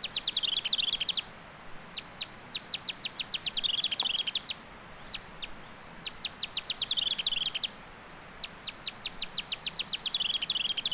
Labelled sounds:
Buff-winged Cinclodes (Cinclodes fuscus)
- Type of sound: song